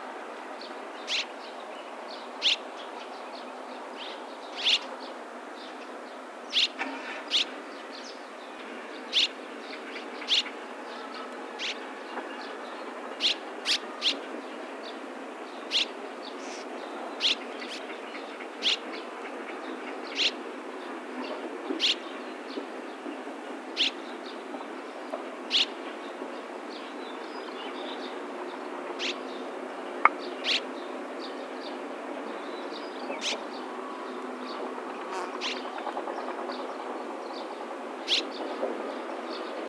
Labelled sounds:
Red-rumped Swallow (Cecropis daurica)
- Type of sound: call